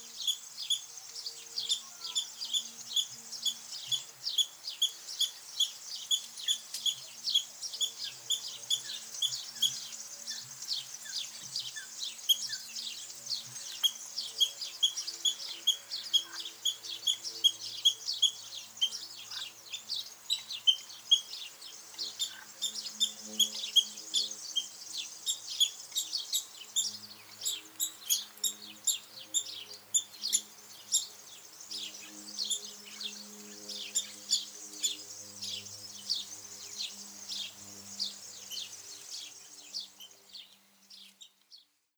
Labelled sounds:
Water Rail (Rallus aquaticus)
- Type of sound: call